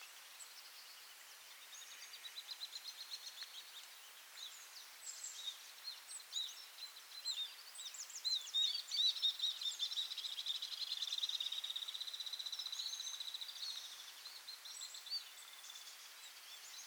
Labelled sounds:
Alpine Swift (Tachymarptis melba)
- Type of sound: call